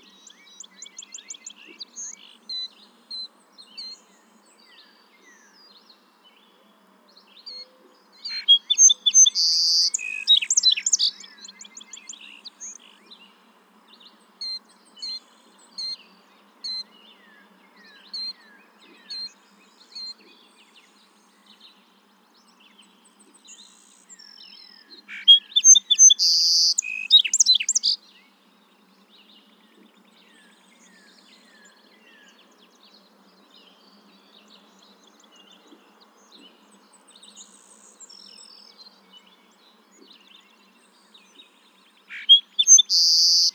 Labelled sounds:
Song Sparrow (Melospiza melodia)
- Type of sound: song